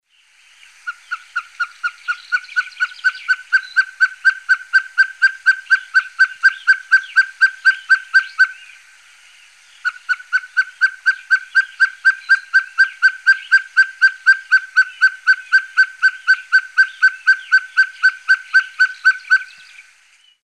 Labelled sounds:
Austral Pygmy Owl (Glaucidium nana)
- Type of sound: song
- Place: PN Lago Puelo, Chubut, Argentina